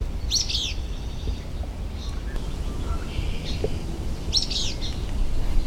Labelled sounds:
Willow Flycatcher (Empidonax traillii)
- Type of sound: song
- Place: Great Meadows National Refuge Concord unit, United States
- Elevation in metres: 30
- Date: 2013-06-07 08:00
- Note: High-pass filtering, inter-vocalization period shortened, light noise removal